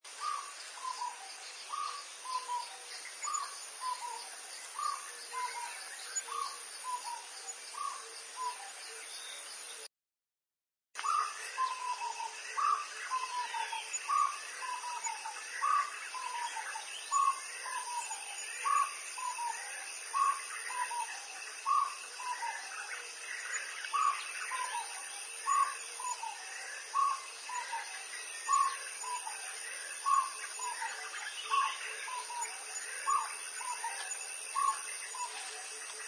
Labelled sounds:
Latham's Francolin (Peliperdix lathami)
- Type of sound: call
- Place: Road to Sushen forest, Central, Ghana
- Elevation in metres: 180
- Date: 2018-01-22 09:00
- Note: In dense farmbush near forest